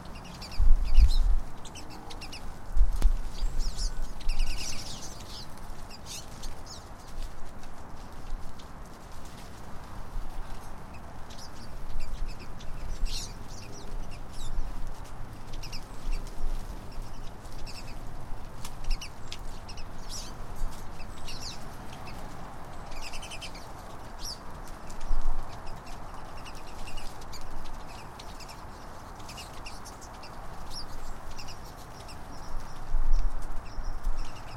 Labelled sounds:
Pine Siskin (Spinus pinus)
- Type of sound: call